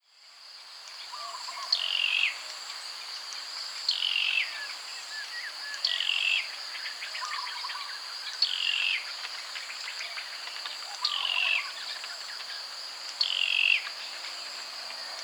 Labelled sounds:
Dark-necked Tailorbird (Orthotomus atrogularis)
- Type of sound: call, song
- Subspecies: nitidus
- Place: Thai Samakkhi Village, Amphoe Wang Nam Khiao, Chang Wat Nakhon Ratchasima, Thailand
- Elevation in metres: 440
- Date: 2020-10-06 06:47